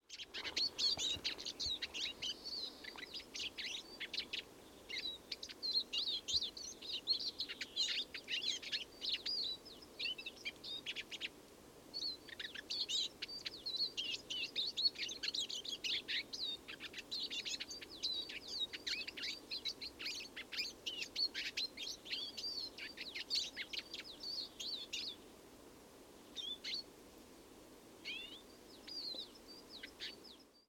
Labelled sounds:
Eurasian Siskin (Spinus spinus)
- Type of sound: song
- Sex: male
- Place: Arrondissement de Gap (near Chorges), Hautes-Alpes, Provence-Alpes-Côte d'Azur, France
- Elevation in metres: 1500
- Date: 2024-03-07 16:00